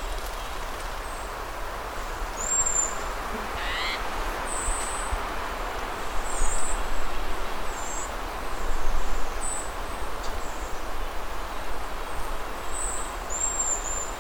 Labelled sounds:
Spotted Towhee (Pipilo maculatus)
- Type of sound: call